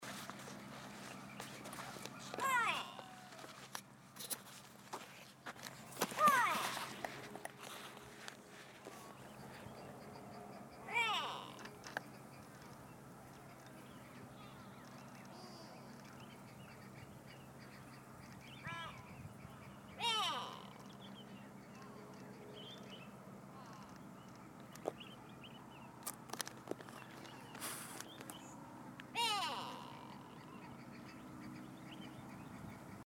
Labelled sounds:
Grey Go-away-bird (Crinifer concolor)
- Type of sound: song
- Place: Xaxaba, Ngamiland East, North-West District, Botswana
- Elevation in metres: 950
- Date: 2019-10-30 11:30
- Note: and some other birds